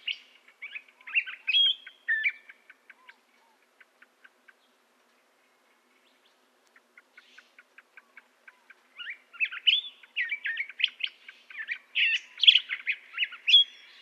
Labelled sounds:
Curve-billed Thrasher (Toxostoma curvirostre)